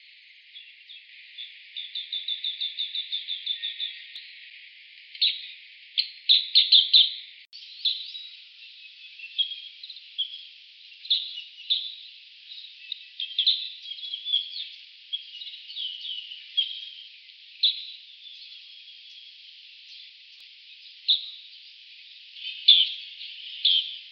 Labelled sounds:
Asian Green Bee-eater (Merops orientalis)
- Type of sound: call
- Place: Muang Pattaya, Amphoe Bang Lamung, Chang Wat Chon Buri, Thailand
- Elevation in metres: 20
- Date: 2017-02-01 09:00